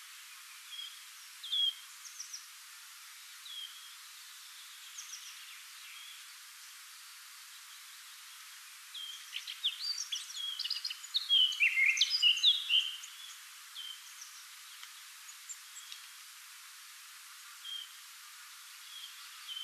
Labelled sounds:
Eurasian Blackcap (Sylvia atricapilla)
- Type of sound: song